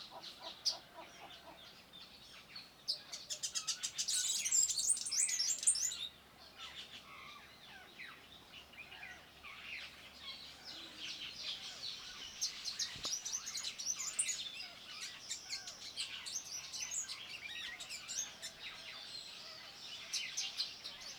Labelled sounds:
Beautiful Sunbird (Cinnyris pulchellus)
- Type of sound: song